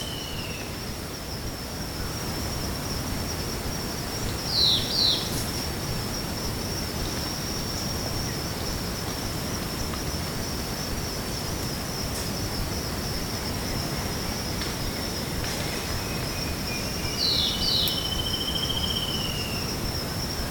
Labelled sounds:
Euler's Flycatcher (Lathrotriccus euleri)
- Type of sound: call, song
- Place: Parque Provincial Cruce Caballero, Misiones, Argentina
- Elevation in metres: 650
- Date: 2019-03-24 09:00
- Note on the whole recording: Gracias Luis Seko Pradier en la identificacion